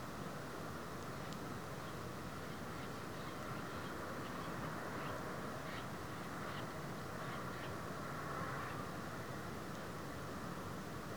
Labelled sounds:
Common Snipe (Gallinago gallinago)
- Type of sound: nocturnal flight call
- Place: Hachmühlen, Niedersachsen, Germany
- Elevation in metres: 110
- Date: 2021-03-21 01:33
- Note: at least 3 individuals